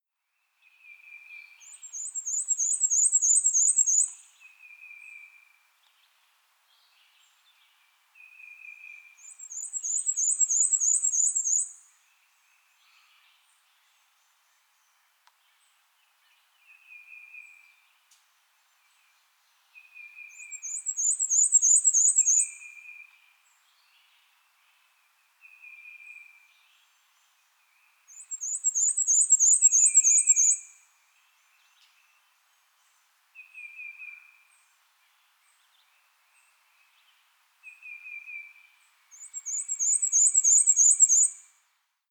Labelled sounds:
Black-and-white Warbler (Mniotilta varia)
- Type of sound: song
- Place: Crow's Nest Natural Area Preserve, Stafford County, Virginia, United States
- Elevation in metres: 50
- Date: 2017-06-10 11:15
- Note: Field Number: VA2017 JRS 12